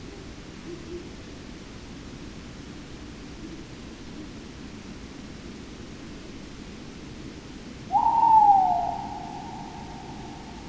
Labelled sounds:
Tawny Owl (Strix aluco)
- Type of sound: song